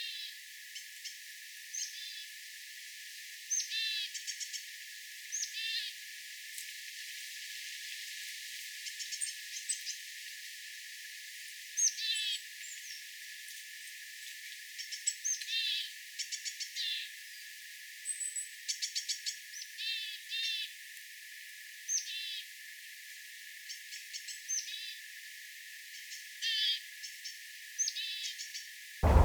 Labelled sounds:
Willow Tit (Poecile montanus)
- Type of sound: call